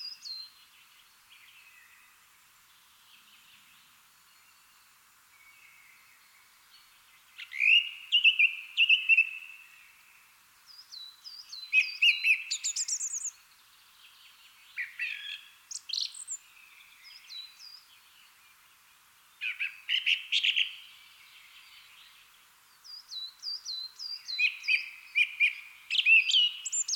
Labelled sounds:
Song Thrush (Turdus philomelos)
- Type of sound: song